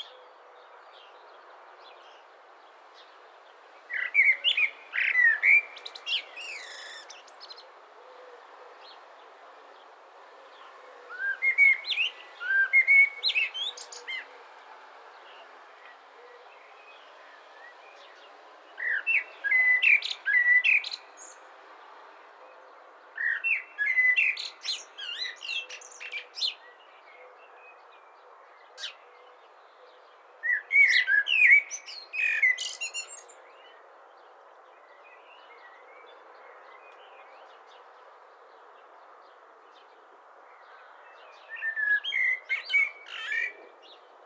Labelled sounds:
Common Blackbird (Turdus merula)
- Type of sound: song